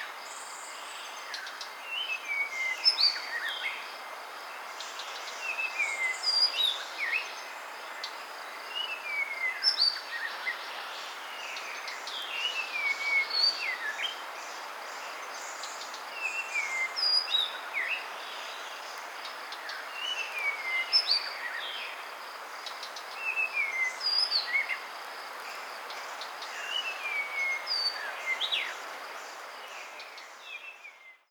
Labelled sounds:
White-vented Shama (Copsychus niger)